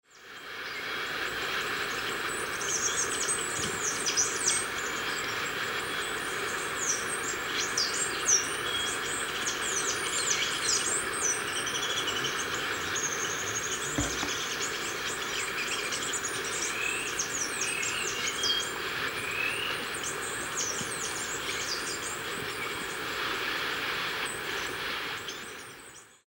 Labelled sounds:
Black-capped Hemispingus (Kleinothraupis atropileus)
- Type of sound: call
- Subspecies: atropileus
- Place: Napo: pass of Cord. de los Guacamayos, Ecuador
- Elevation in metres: 2300
- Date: 1995-08-03 07:40